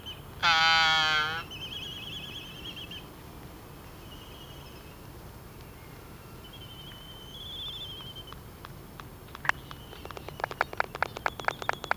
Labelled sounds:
Laysan Albatross (Phoebastria immutabilis)
- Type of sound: call
- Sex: female, male
- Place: Sand Island Midway Atoll, United States
- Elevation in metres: 10
- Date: 1997-12-25 15:15
- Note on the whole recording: Laysan albatross soundscape ... unfiltered ... parabolic ... three laysans bill clappering ... then they sat down